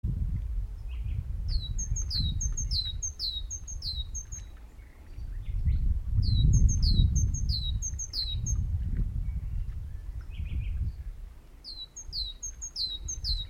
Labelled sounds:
Great Tit (Parus major)
- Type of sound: call
- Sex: male
- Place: Eğirdir, Eğirdir, Isparta, Turkey
- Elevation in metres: 900
- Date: 2019-04-14 14:00
- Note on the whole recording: The male great tit is inviting his female to the nest